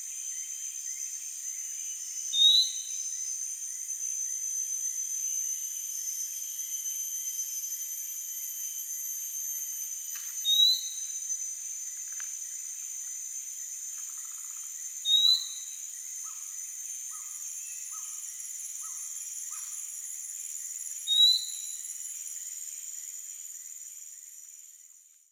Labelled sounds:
Malayan Black-capped Babbler (Pellorneum nigrocapitatum)
- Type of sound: song